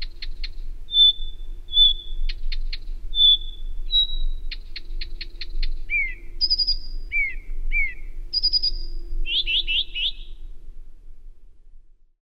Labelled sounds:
Blyth's Reed Warbler (Acrocephalus dumetorum)
- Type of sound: song